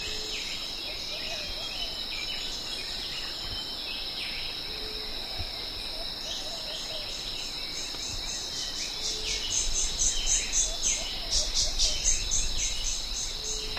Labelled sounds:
Plumbeous Pigeon (Patagioenas plumbea)
- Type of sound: song
- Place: Otanche, Boyacá, Otanche, La Ye, Serranía de las Quinchas, Colombia
- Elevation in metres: 1450
- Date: 2006-01-07 6:25